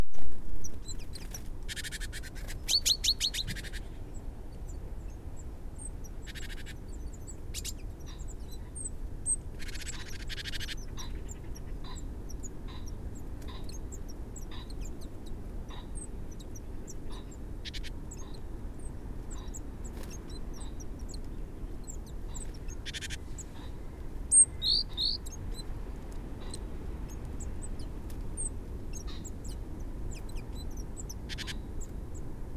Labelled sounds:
Great Tit (Parus major)
- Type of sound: call
- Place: Ryedale District (near Helperthorpe), North Yorkshire, England, United Kingdom
- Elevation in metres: 80
- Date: 2012-12-15 09:09
- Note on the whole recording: Great tit call ... not filtered ... parabolic ... windy